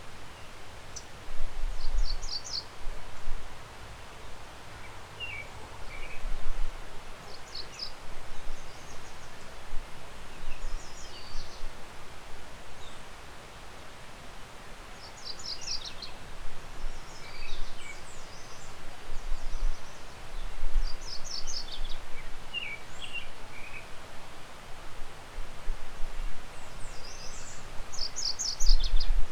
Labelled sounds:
MacGillivray's Warbler (Geothlypis tolmiei)
- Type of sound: song